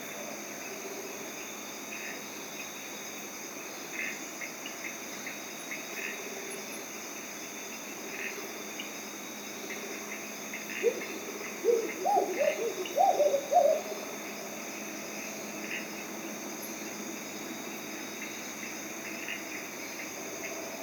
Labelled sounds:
African Wood Owl (Strix woodfordii)